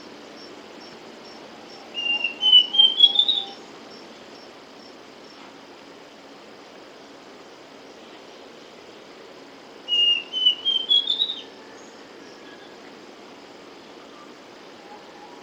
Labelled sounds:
Northern Chestnut-tailed Antbird (Sciaphylax castanea)
- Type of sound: song
- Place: San Martín: Aguas Verdes, ca. 33 km NE of Florida, Peru
- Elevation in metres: 1100
- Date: 2011-01-12 7:30
- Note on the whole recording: Same bird as XC76353 but after playback and closer